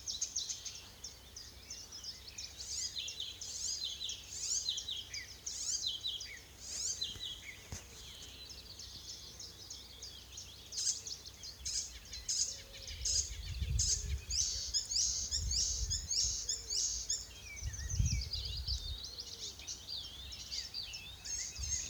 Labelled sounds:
Icterine Warbler (Hippolais icterina)
- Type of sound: song